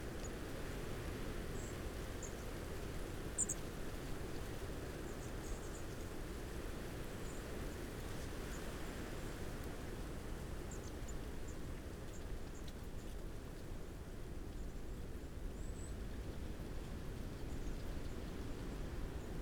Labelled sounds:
Long-tailed Tit (Aegithalos caudatus)
- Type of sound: call
- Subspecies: rosaceus
- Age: adult
- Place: Ryedale District (near Weaverthorpe), North Yorkshire, England, United Kingdom
- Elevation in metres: 110
- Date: 2020-10-24 07:35
- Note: Long-tailed tit call ... dpa 4060s in parabolic to MixPre3 ... not edited ... background noise